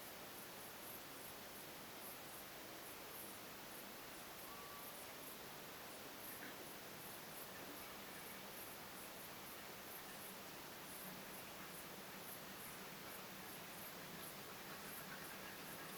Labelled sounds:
Little Owl (Athene noctua)
- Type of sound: call